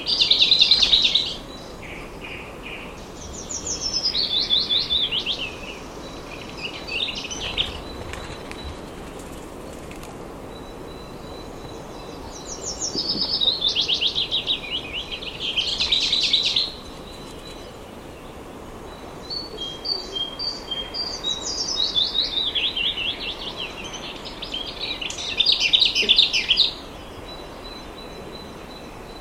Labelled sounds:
Lesser Whitethroat (Curruca curruca)
- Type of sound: song